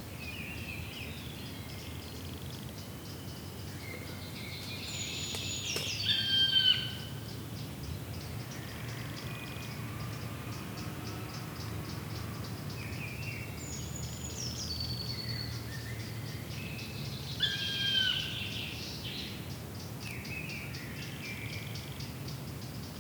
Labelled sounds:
Black Woodpecker (Dryocopus martius)